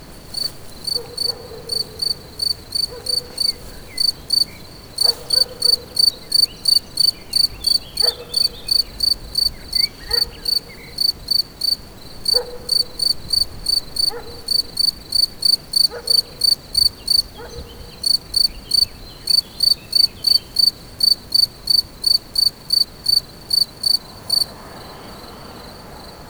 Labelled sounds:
Field Cricket (Gryllus campestris)
- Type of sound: calling song
- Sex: male
- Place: Vergato (near Amore), Città Metropolitana di Bologna, Emilia-Romagna, Italy
- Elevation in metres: 650
- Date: 2019-04-27 17:30